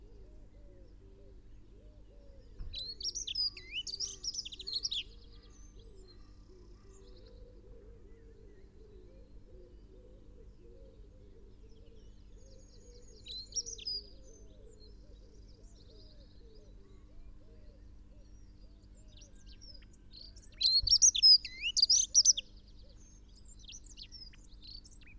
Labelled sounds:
Dunnock (Prunella modularis)
- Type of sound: call, song
- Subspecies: occidentalis
- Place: Ryedale District (near Helperthorpe), North Yorkshire, England, United Kingdom
- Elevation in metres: 80
- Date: 2019-03-08 06:04